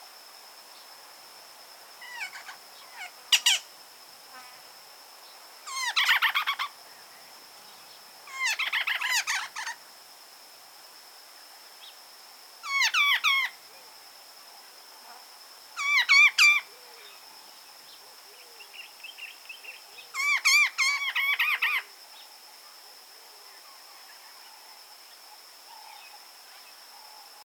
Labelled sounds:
Northern White-crowned Shrike (Eurocephalus ruppelli)
- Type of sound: call
- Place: Tarangire National Park, Tanzania
- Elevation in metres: 1200
- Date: 2017-10-30 08:04